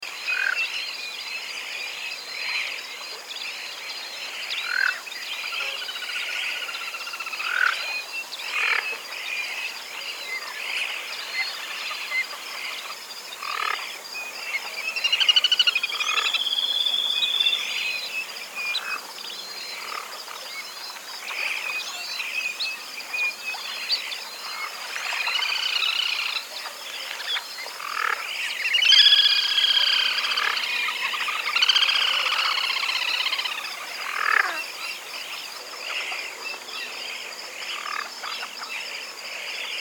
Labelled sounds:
Southern Pochard (Netta erythrophthalma)
- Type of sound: call
- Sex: male
- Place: Arusha National Park, Small Momela Lake, Arumeru, Arusha Region, Tanzania
- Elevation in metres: 1400
- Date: 2017-11-09 07:34